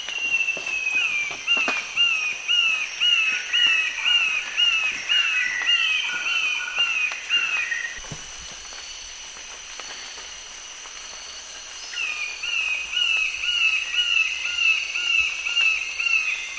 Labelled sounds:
Checker-throated Woodpecker (Chrysophlegma mentale)
- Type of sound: song
- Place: Taman Negara, Pahang, Malaysia
- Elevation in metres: 100
- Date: 2013-09-10 10:30